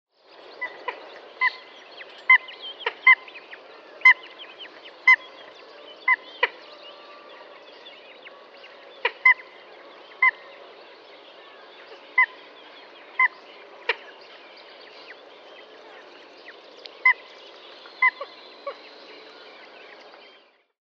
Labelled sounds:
Great Grebe (Podiceps major)
- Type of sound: Call
- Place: Laguna de Santa Elena, Quillón, Chile
- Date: 2018-12-06 08:00